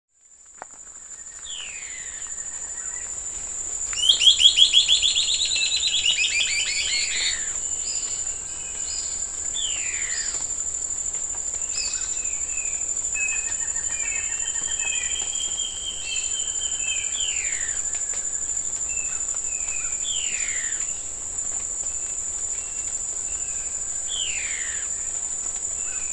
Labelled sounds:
Bicolored Antbird (Gymnopithys bicolor)
- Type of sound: song
- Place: Buenaventura (near San Cipriano), Buenaventura, Valle del Cauca, Colombia
- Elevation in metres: 80
- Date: 2019-12-09 09:00